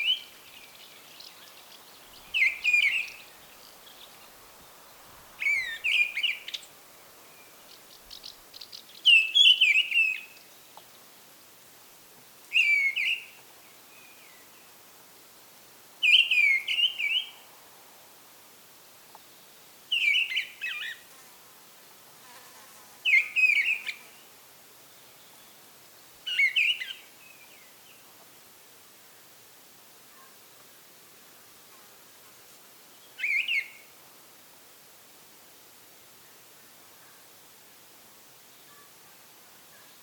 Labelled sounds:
Mistle Thrush (Turdus viscivorus)
- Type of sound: song